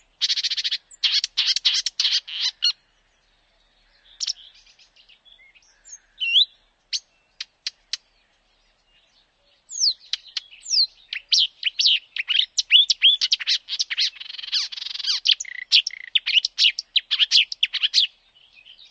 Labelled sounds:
Marsh Warbler (Acrocephalus palustris)